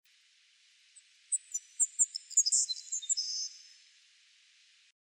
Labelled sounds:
Savannah Sparrow (Passerculus sandwichensis)
- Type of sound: song
- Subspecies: sanctorum
- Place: Isla San Benito Oeste, Baja California, Mexico
- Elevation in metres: 10
- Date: 2019-02-09 10:41
- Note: singing from a low rock